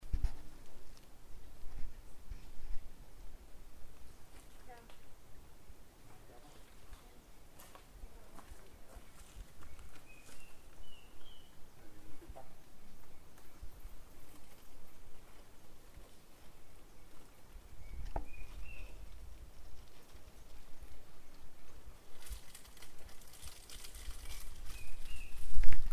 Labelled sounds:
Cundinamarca Antpitta (Grallaria kaestneri)
- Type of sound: call
- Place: Cundinamarca: 5 km NNE Guayabetal, Monterredond-El Calvario Rd., Colombia
- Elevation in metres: 1900
- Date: 2017-01-01 09:30